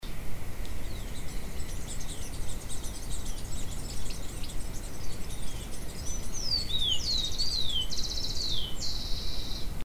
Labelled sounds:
Rufous-browed Conebill (Conirostrum rufum)
- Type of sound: song
- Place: Humedal de Cordoba, Bogota, Cundinamarca, Colombia
- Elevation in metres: 2600
- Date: 2007-08-10 10:30